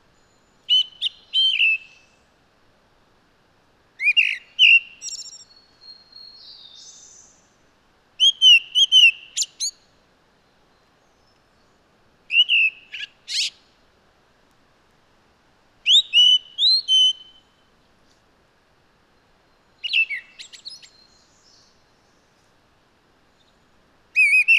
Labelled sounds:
Grey-winged Blackbird (Turdus boulboul)
- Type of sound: song